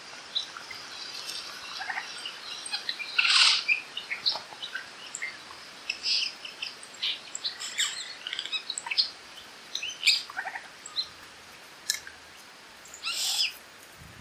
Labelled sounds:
Yellow-rumped Cacique (Cacicus cela)
- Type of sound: song